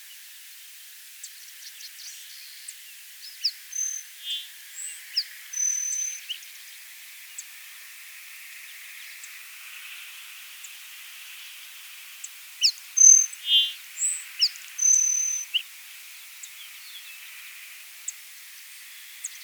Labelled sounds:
Sierra Madre Sparrow (Xenospiza baileyi)
- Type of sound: song
- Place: Parque las maravillas, Ciudad de México, Mexico
- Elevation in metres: 3000
- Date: 2020-07-25 07:30